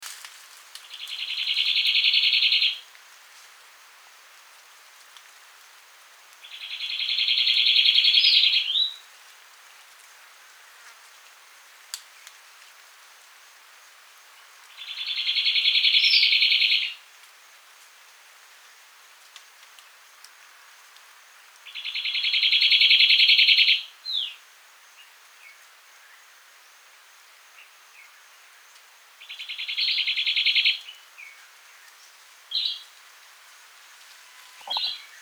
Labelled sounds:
Evergreen Forest Warbler (Bradypterus lopezi)
- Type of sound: song
- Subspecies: granti
- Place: Malawi - Luwawa Forest Lodge area, Mzimba, Northern Region, Malawi
- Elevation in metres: 1600
- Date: 2015-11-28 14:10